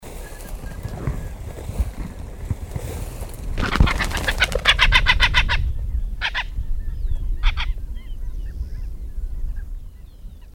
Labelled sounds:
Noble Snipe (Gallinago nobilis)
- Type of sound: call
- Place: Cotopaxi: Laguna de Limpiopungo, Ecuador
- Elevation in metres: 3850
- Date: 2003-11-29 13:30